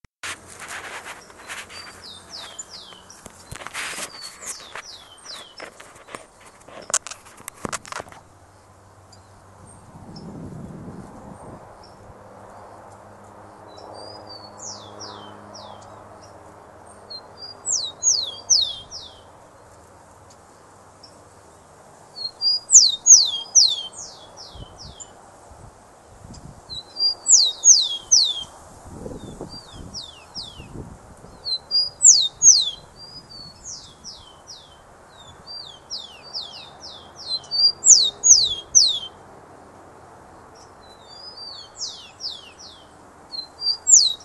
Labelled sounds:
Rufous-collared Sparrow (Zonotrichia capensis)
- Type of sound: song
- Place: Santana de Parnaíba, São Paulo, Brazil
- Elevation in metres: 850
- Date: 2012-11-26 14:30
- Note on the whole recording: tico tico